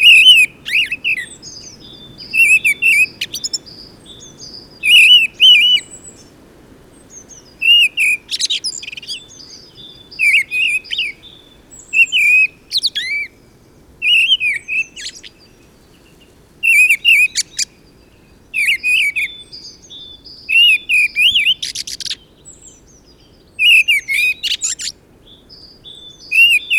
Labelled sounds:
Mistle Thrush (Turdus viscivorus)
- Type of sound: song